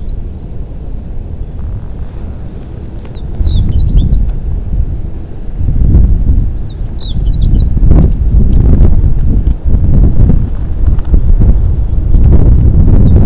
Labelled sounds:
Stejneger's Stonechat (Saxicola stejnegeri)